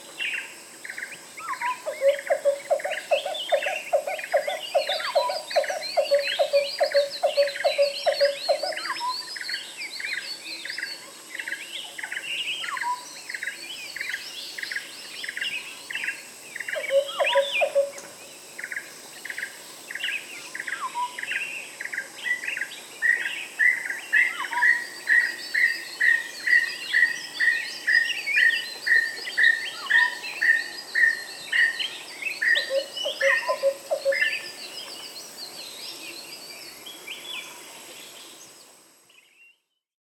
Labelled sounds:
Golden-whiskered Barbet (Psilopogon chrysopogon)
- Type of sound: song